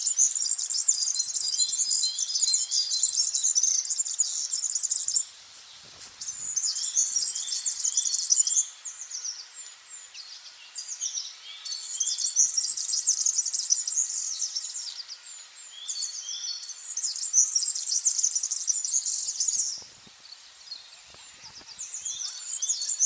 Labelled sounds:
European Serin (Serinus serinus)
- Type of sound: song